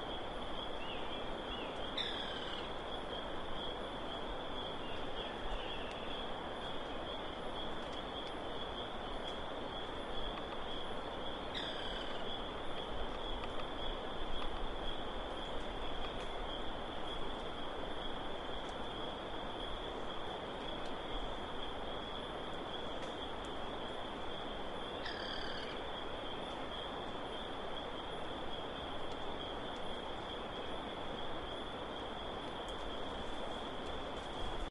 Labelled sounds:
Collared Trogon (Trogon collaris)
- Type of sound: call